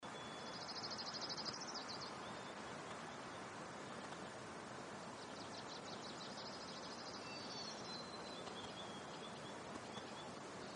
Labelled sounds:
Orange-crowned Warbler (Leiothlypis celata)
- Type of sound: song
- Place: Backside Lake, Denali National Park, Alaska, United States
- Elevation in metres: 863
- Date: 2014-06-13 04:08